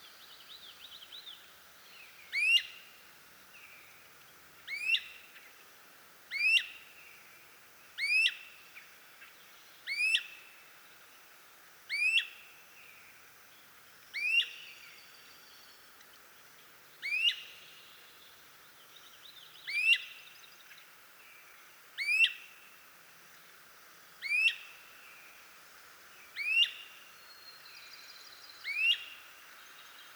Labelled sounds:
Great Crested Flycatcher (Myiarchus crinitus)
- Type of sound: call